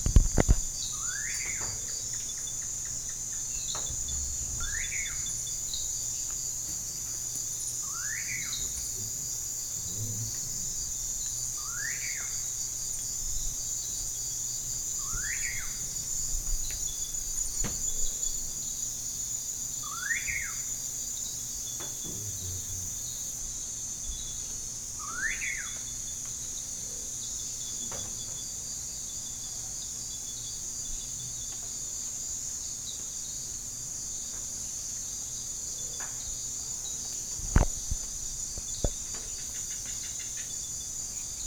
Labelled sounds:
Pauraque (Nyctidromus albicollis)
- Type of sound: song